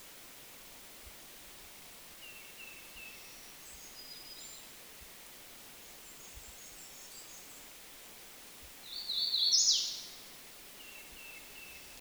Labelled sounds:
Hooded Warbler (Setophaga citrina)
- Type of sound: song